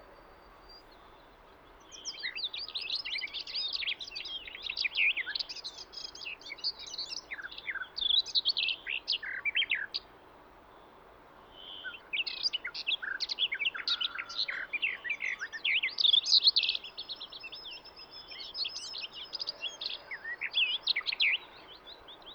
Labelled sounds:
Garden Warbler (Sylvia borin)
- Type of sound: song